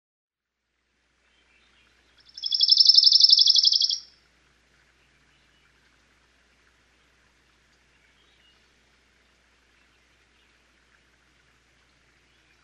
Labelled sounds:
Orange-crowned Warbler (Leiothlypis celata)
- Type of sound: song
- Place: Healy, Denali, Alaska, United States
- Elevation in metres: 420
- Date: 2016-06-07 07:00